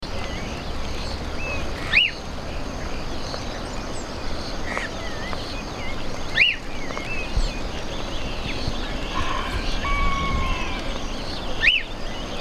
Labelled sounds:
Lesser Elaenia (Elaenia chiriquensis)
- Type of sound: alarm call, call
- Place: Brumadinho, Minas Gerais, Brazil
- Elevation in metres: 900
- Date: 2010-12-06 07:53